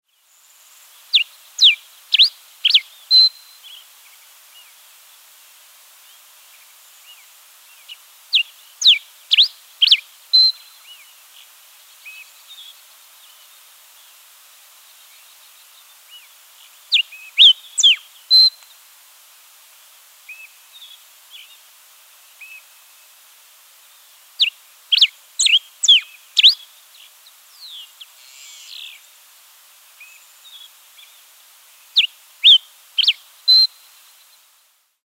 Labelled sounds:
Diuca Finch (Diuca diuca)
- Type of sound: song
- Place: PN Lago Puelo, Chubut, Argentina